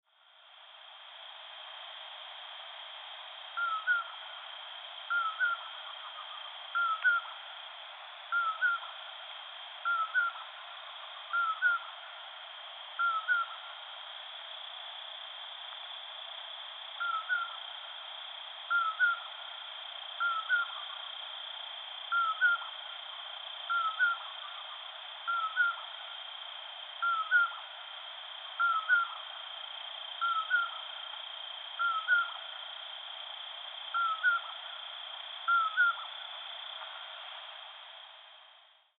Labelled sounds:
Common Poorwill (Phalaenoptilus nuttallii)
- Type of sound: song
- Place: Chino Canyon, Santa Cruz County, Arizona, United States
- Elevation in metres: 1100
- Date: 2015-03-29 21:00